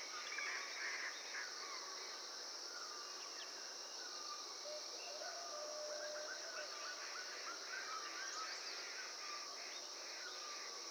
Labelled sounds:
Grey Treepie (Dendrocitta formosae)
- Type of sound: call